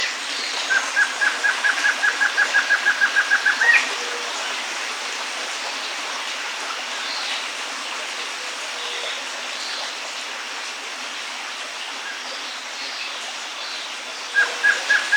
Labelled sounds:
Black-crowned Antshrike (Thamnophilus atrinucha)
- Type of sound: song
- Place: Ayampe, Manabi, Ecuador
- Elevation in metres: 220
- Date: 1998-04-11 00:00